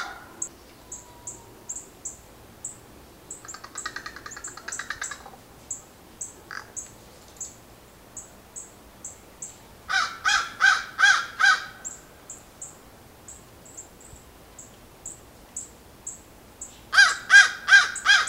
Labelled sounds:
American Crow (Corvus brachyrhynchos)
- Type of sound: call